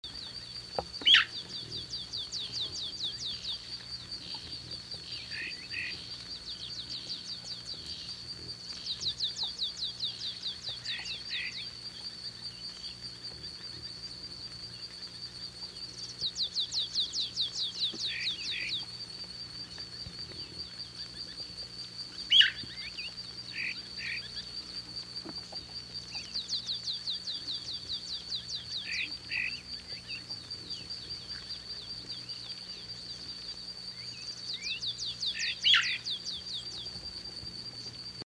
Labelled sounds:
Small-headed Elaenia (Elaenia sordida)